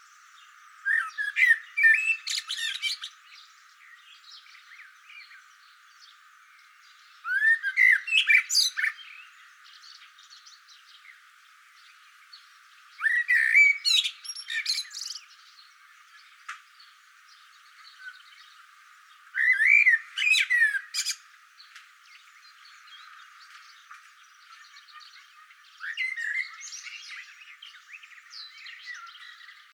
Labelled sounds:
Common Blackbird (Turdus merula)
- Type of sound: song